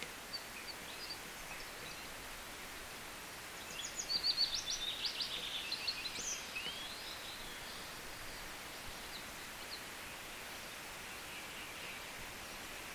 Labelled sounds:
Bluethroat (Luscinia svecica)